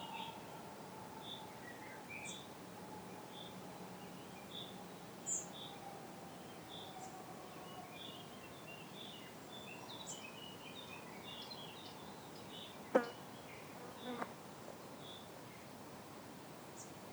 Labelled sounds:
Spotted Flycatcher (Muscicapa striata)